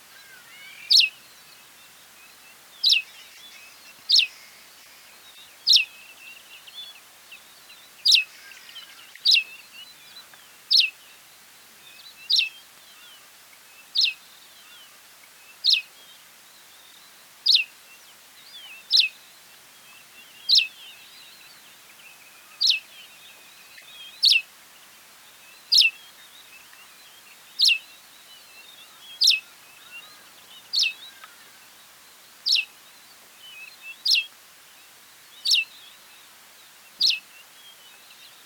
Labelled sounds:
Kenya Sparrow (Passer rufocinctus)
- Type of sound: call